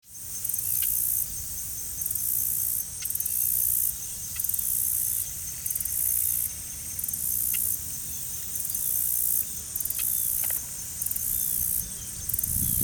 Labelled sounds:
Marsh Wren (Cistothorus palustris)
- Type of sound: call
- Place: Bradford Reservoir, Bucks County, Pennsylvania, United States
- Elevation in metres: 70
- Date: 2014-09-21 11:00
- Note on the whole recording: Recorded on a Canon PowerShot SX40HS - the sound of the camera zooming can be heard, unfortunately. I ran an equalization filter against the clip to remove some low frequency background noise. I'd heard a few calls from the bird initially, and thought it was probably a Marsh Wren. After the bird did not respond to pishing, I played a brief recording to try to confirm the ID. The wren reacted rather strongly, and continued to call for a couple minutes after the recording had stopped. It did show itself for a few seconds, but most of these calls were made while the bird was concealed in vegetation. Habitat: Willow scrub and cattails at the edge of a reservoir